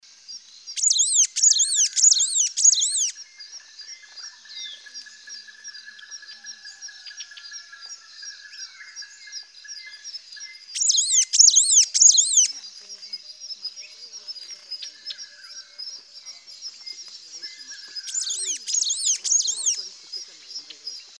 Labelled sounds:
Grey Penduline Tit (Anthoscopus caroli)
- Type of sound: song
- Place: Mkushi, Mkushi, Central Province, Zambia
- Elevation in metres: 1300
- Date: 2021-12-16